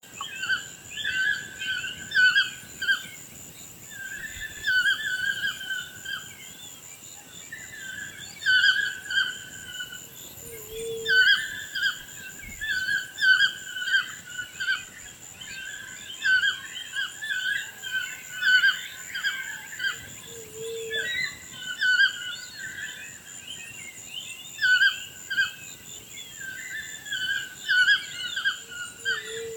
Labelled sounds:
Yellow-throated Toucan (Ramphastos ambiguus)
- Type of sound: call
- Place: Bahía Drake, Puntarenas, Costa Rica
- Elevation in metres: 40
- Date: 2020-01-24 07:30